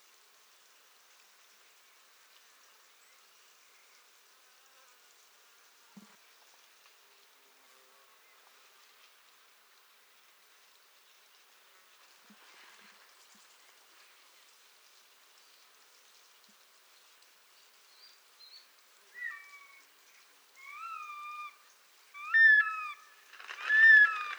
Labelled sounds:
Grey Hawk (Buteo plagiatus)
- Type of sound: song